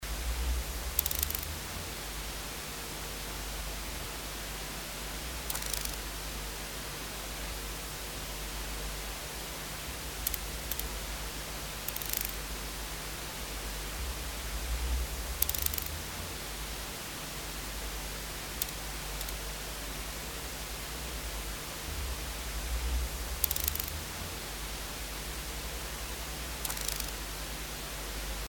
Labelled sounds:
Trapani Bush-cricket (Incertana drepanensis)
- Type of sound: song
- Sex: male
- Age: adult
- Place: Trapani, Provincia di Trapani, Sicilia, Italy
- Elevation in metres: 0
- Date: 2006-07-21 23:00
- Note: Studio recording of male collected as juvenile in June. Location not very precise